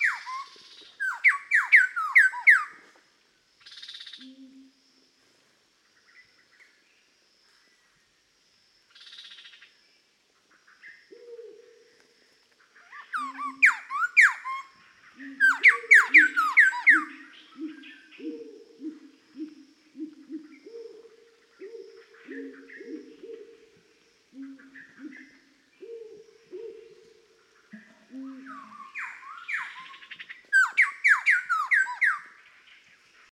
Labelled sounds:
Spotted Thrush-Babbler (Illadopsis turdina)
- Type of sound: song